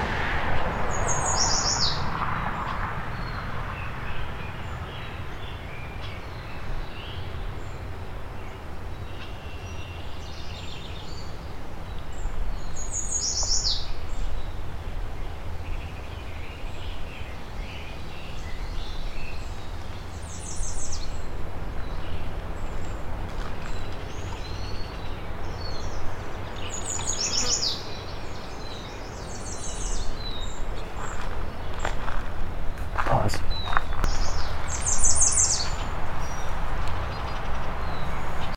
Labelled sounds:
American Redstart (Setophaga ruticilla)
- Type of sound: song